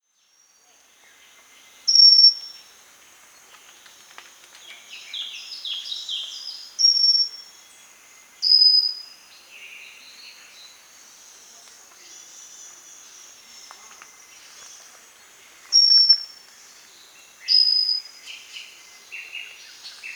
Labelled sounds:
Pygmy Cupwing (Pnoepyga pusilla)
- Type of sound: song
- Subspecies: harterti
- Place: Telecom loop. Fraser's Hill (Bukit Fraser), Pahang, Malaysia
- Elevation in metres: 1300
- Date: 2017-01-20 08:41